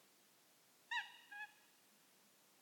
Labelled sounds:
Eurasian Coot (Fulica atra)
- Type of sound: nocturnal flight call
- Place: Gmina Urszulin (near Wólka Wytycka), Włodawa County, Lublin Voivodeship, Poland
- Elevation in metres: 170
- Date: 2024-03-20 00:10